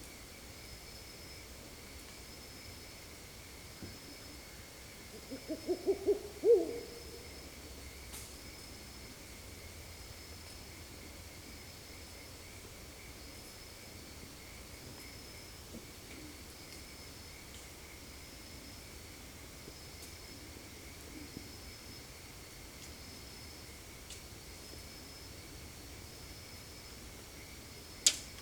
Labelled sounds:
Black-banded Owl (Strix huhula)